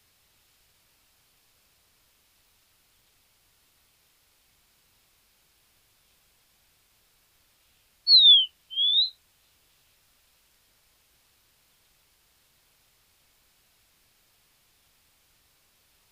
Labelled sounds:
Chocolate-vented Tyrant (Neoxolmis rufiventris)